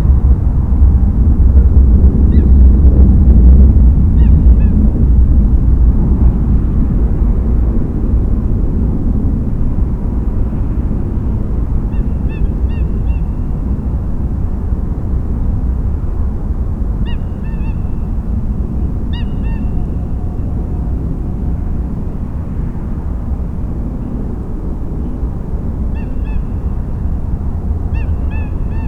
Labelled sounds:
Eurasian Coot (Fulica atra)
- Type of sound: nocturnal flight call